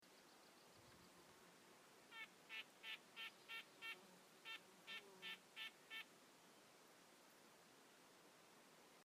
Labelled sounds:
Red-breasted Nuthatch (Sitta canadensis)
- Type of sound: song
- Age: juvenile
- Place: Columbine Campground vicinity, Nye County, Nevada, United States
- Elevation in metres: 2600
- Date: 2015-07-06 11:00
- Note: This bird was singing from a dense stand of 8-10ft tall mountain mahogany and I was about 10ft away while recording. The bird seemed to be foraging and while it was obviously a juvenile it seemed to be independent